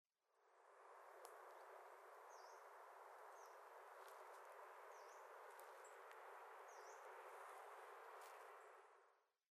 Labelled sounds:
Yellow-browed Warbler (Phylloscopus inornatus)
- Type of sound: call
- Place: Jastarnia, pucki, pomorskie, Poland
- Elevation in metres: 0
- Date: 2016-10-01 17:30